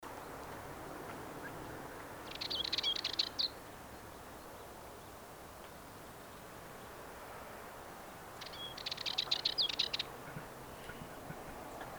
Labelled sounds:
Tristram's Warbler (Curruca deserticola)
- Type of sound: song
- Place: Tizi N'Tichka, Al Haouz, Marrakesh-Safi, Morocco
- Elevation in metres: 2200
- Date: 2017-04-03 10:00